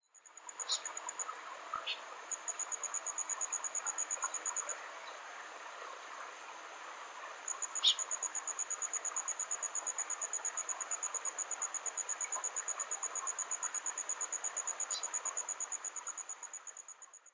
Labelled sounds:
Pin-tailed Snipe (Gallinago stenura)
- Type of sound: flight call
- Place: Luang Namtha (paddyfields SW), Luang Namtha, Laos
- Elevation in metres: 550
- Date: 2022-09-05 18:15